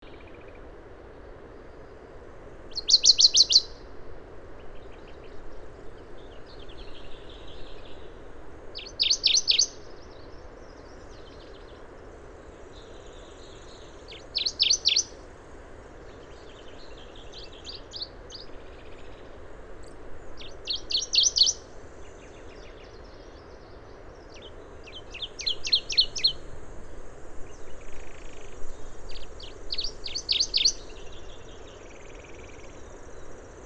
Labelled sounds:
Dusky Warbler (Phylloscopus fuscatus)
- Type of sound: song
- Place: Irkutsky District, Irkutskaya oblast, Russian Federation
- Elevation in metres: 550
- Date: 2011-05-30 06:30